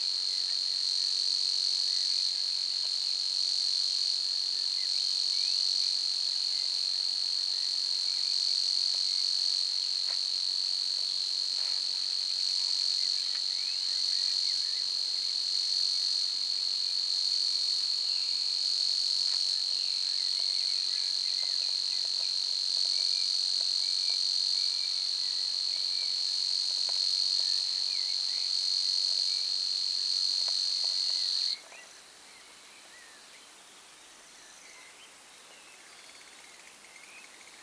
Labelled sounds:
Savi's Warbler (Locustella luscinioides)